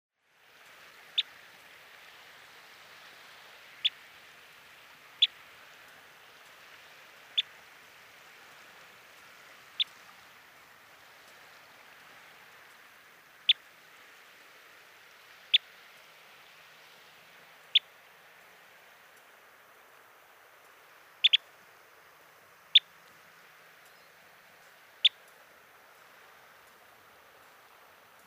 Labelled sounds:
Wilson's Plover (Charadrius wilsonia)
- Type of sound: call
- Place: south Jekyll Island, Glynn County, Georgia, United States
- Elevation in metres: 0
- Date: 2015-07-05 07:29
- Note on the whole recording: lone bird calling from shore, probably in response to my presence